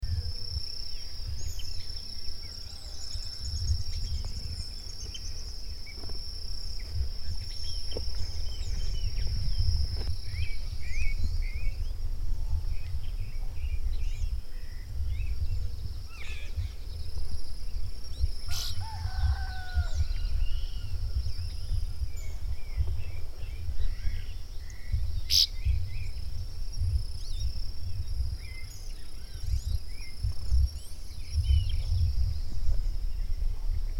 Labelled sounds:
Small-billed Elaenia (Elaenia parvirostris)
- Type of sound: song
- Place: Forestal Belga (Cruce Caballero), San Pedro, Misiones, Argentina
- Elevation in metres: 420
- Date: 2019-10-21 10:00